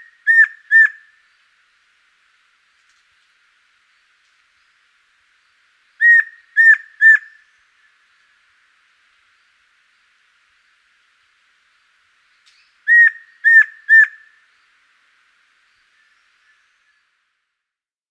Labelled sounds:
Red-and-white Antpitta (Grallaria erythroleuca)
- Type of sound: song